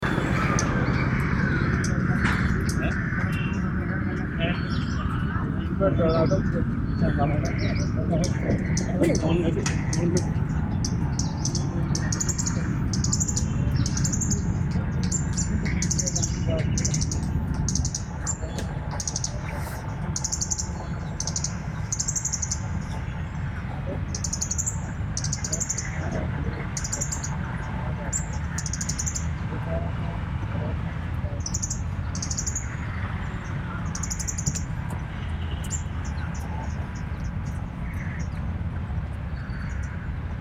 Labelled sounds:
Fire-breasted Flowerpecker (Dicaeum ignipectus)
- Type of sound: call
- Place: Dehradun, Dehradun, Uttarakhand, India
- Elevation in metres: 700
- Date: 2015-11-11 07:30